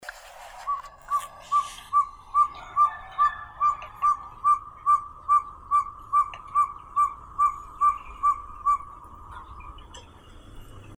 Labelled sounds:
Ferruginous Pygmy Owl (Glaucidium brasilianum)
- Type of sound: song, subsong
- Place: Piamonte, Piamonte, Cauca, Colombia
- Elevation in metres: 320
- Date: 2020-07-23 22:00